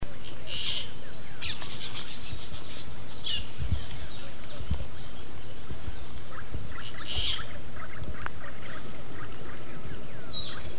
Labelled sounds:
White-bellied Spinetail (Mazaria propinqua)
- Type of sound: call
- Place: Loreto: island in Río Marañón at mouth of Río Morona, Peru
- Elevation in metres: 130
- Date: 2001-07-23 07:00